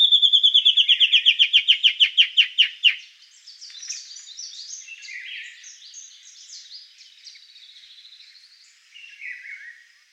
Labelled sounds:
White-bellied Antbird (Myrmeciza longipes)
- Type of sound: song